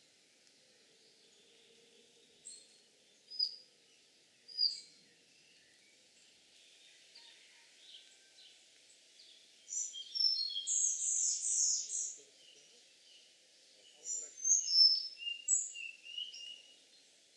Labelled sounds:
Collared Flycatcher (Ficedula albicollis)
- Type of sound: song